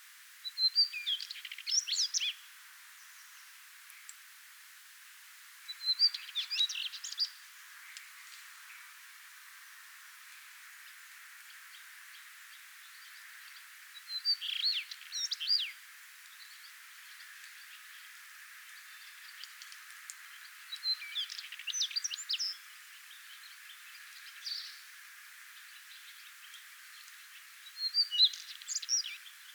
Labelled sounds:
Daurian Redstart (Phoenicurus auroreus)
- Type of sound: song